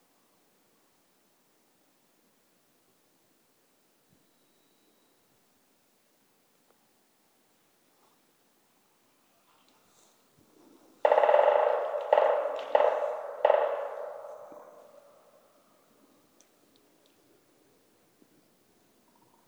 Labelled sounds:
Williamson's Sapsucker (Sphyrapicus thyroideus)
- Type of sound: drumming